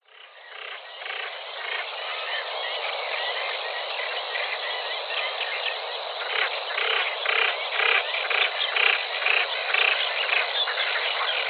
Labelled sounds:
Ferruginous Duck (Aythya nyroca)
- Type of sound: call
- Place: Comuna Corbu, Județul Constanța, Romania
- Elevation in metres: 0
- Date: 2017-04-30 08:39